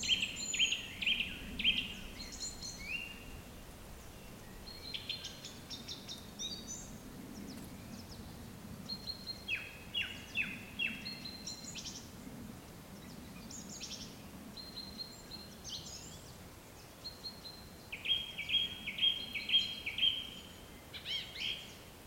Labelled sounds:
Song Thrush (Turdus philomelos)
- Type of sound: song